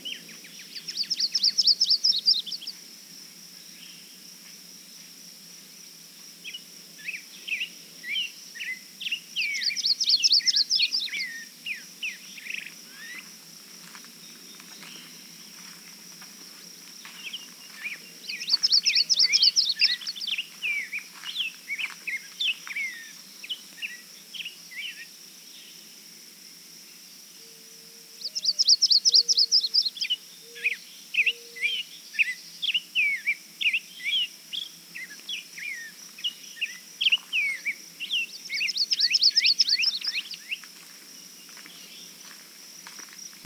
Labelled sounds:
Virginia's Warbler (Leiothlypis virginiae)
- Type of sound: song